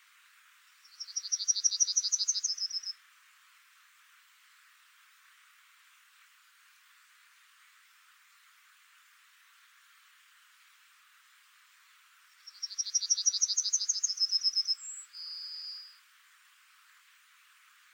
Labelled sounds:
Yellowhammer (Emberiza citrinella)
- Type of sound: song